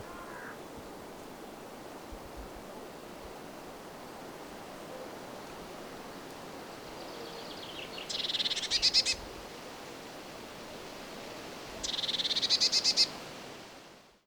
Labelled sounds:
Eurasian Blue Tit (Cyanistes caeruleus)
- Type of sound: alarm call